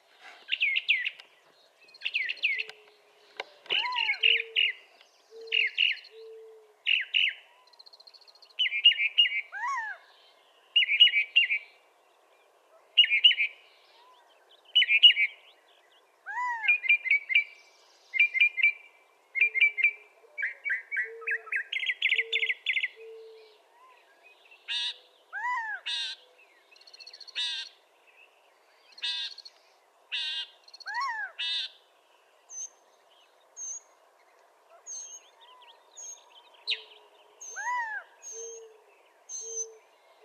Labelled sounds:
Northern Mockingbird (Mimus polyglottos)
- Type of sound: song